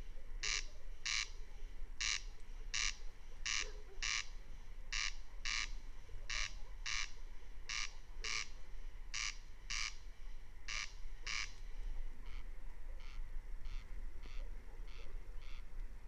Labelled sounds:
Corn Crake (Crex crex)
- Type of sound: song